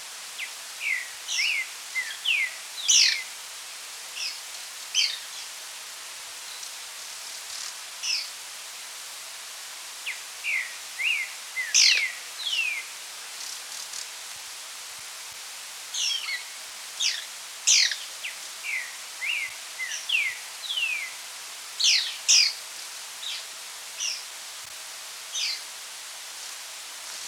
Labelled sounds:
White-bearded Manakin (Manacus manacus)
- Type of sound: call